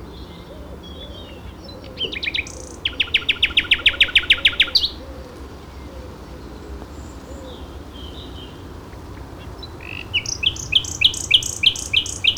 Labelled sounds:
Common Nightingale (Luscinia megarhynchos)
- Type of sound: song